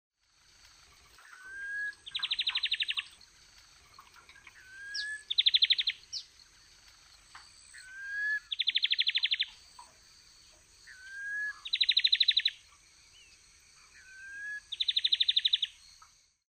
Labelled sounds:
Grey-capped Warbler (Eminia lepida)
- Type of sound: song
- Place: Murchison falls National Park, Uganda
- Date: 2022-06-17 08:30